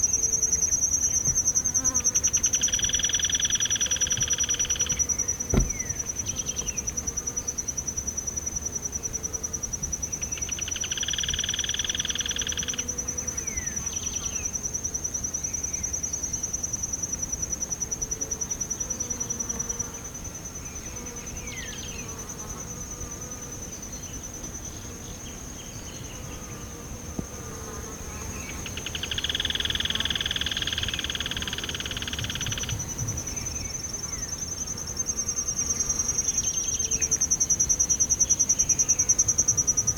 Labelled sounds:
Yellow-chinned Spinetail (Certhiaxis cinnamomeus)
- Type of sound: song
- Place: Victoria, Entre Ríos, Argentina
- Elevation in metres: 10
- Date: 2020-11-25 18:00
- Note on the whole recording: Grillo al lado de la grabadora